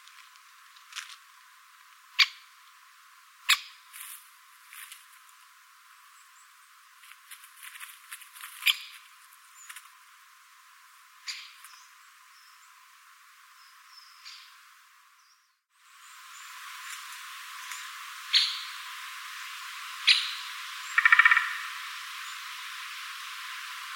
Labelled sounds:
Great Spotted Woodpecker (Dendrocopos major)